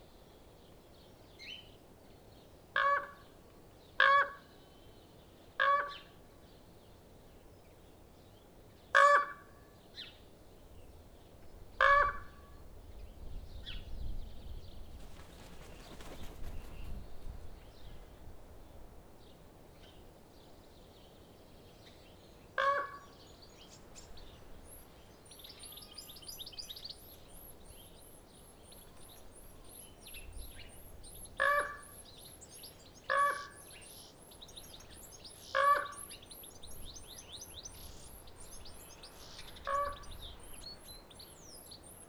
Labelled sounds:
Northern Raven (Corvus corax)
- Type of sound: call
- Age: adult
- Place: Whithorn, Dumfries and Galloway, Scotland, United Kingdom
- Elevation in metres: 70
- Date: 2023-04-21 08:00